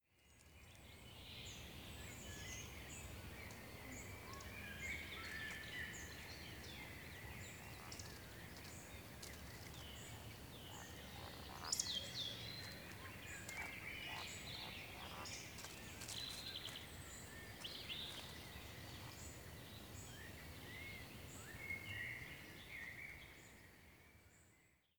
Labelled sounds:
Eurasian Woodcock (Scolopax rusticola)
- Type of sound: song
- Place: Naturpark Stromberg-Heuchelberg, Baden-Württemberg, Germany
- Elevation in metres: 300
- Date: 2021-06-02 21:32
- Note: Roding area of Eurasian Woodcock Scolopax rusticola in mixed forest. Recording starts with distant approach of singing Woodcock. Extract of XC657149. Equipment: Sony PCM-D100